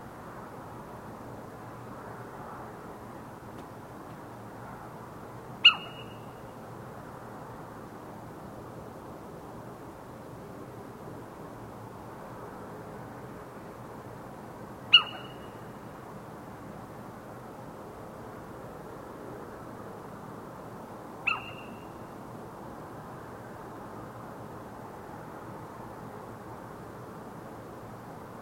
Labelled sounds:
Little Owl (Athene noctua)
- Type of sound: call